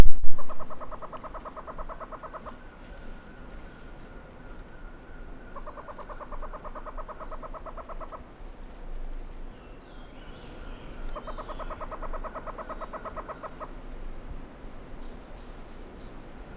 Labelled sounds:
Slaty-tailed Trogon (Trogon massena)
- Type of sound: call
- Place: Cayo; Moonracer Farm, Belize
- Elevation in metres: 285
- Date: 2016-05-10 16:00
- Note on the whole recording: Responding to Glaucidium griseiceps playback. Field Number: BZ2016 JRS 021